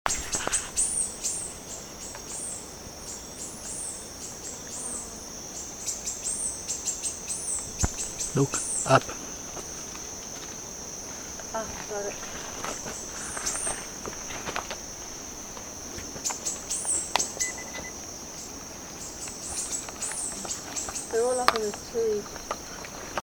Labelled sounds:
Black-and-gold Tanager (Bangsia melanochlamys)
- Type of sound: song
- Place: Las Tangaras. El Carmen. Choco, Colombia
- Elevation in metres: 1950
- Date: 2012-08-20 08:22